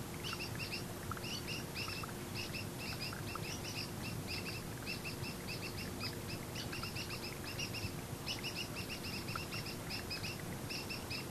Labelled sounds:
Creamy-crested Spinetail (Cranioleuca albicapilla)